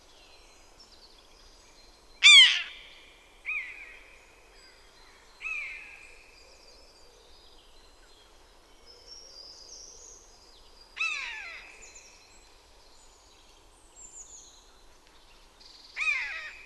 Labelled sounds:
Common Buzzard (Buteo buteo)
- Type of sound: call